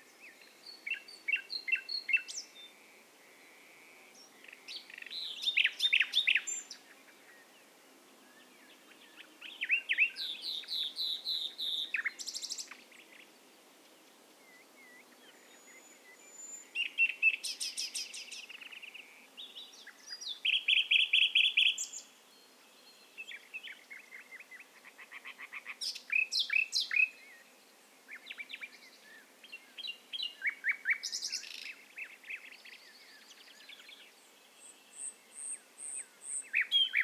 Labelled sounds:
Common Nightingale (Luscinia megarhynchos)
- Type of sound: song